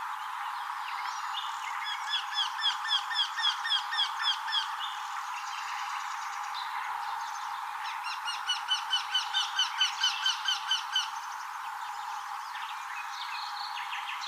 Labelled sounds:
Eurasian Wryneck (Jynx torquilla)
- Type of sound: song